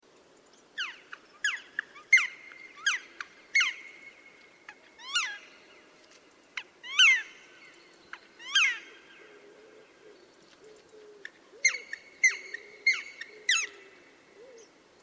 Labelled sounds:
Black Woodpecker (Dryocopus martius)
- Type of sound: call
- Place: Tivedens National Park, Västergötland, Sweden
- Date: 2010-08-15 06:57
- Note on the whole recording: Calls from a family groupe